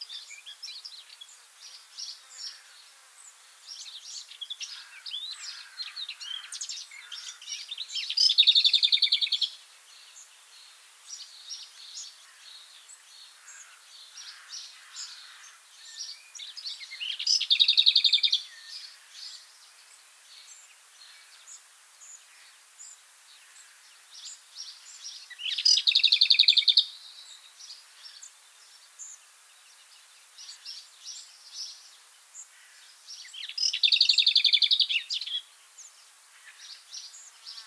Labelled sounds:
Lesser Whitethroat (Curruca curruca)
- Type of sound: song